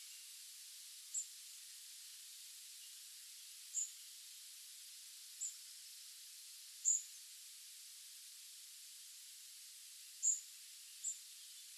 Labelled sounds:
Eurasian Wren (Troglodytes troglodytes)
- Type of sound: begging call